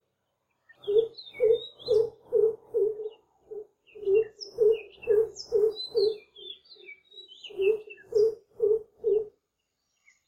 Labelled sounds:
Greater Coucal (Centropus sinensis)
- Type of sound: call
- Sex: male
- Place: Manipal, India
- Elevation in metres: 100
- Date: 2015-01-12 08:00